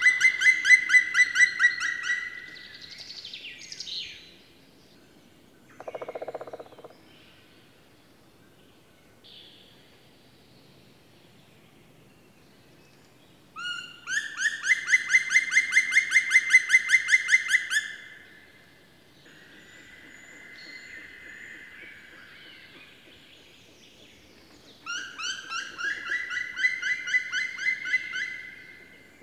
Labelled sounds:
Black Woodpecker (Dryocopus martius)